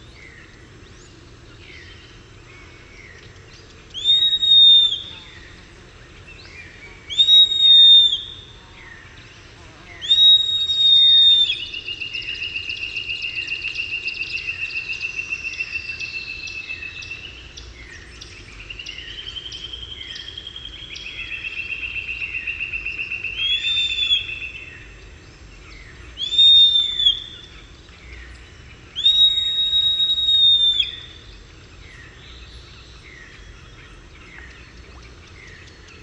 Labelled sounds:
Short-tailed Hawk (Buteo brachyurus)
- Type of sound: song